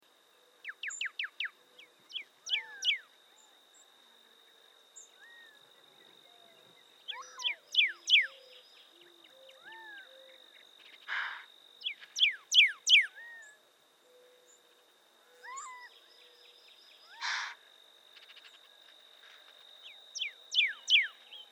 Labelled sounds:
Pyrrhuloxia (Cardinalis sinuatus)
- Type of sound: song
- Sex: male
- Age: adult
- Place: Whitewater Draw WA, near McNeal, Cochise Co, Arizona, United States
- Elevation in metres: 1200
- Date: 2020-05-09 18:49
- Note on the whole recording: singing from an exposed perch on top of a 2 m mesquite on open flats; male; subspecies probably fulvescens, but an area of expansion and perhaps no specimens?